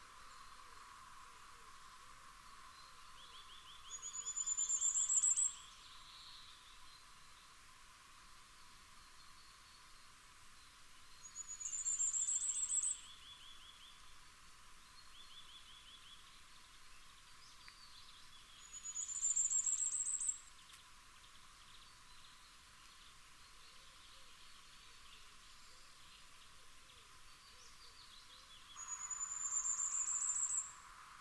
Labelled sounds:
Common Firecrest (Regulus ignicapilla)
- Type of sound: song